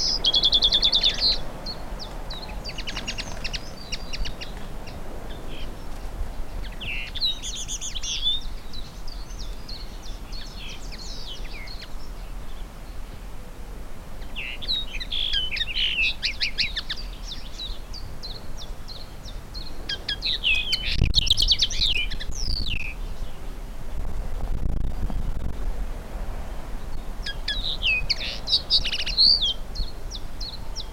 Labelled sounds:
Common Linnet (Linaria cannabina)